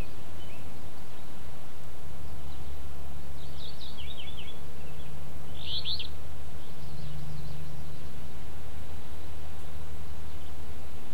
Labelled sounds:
Alder Flycatcher (Empidonax alnorum)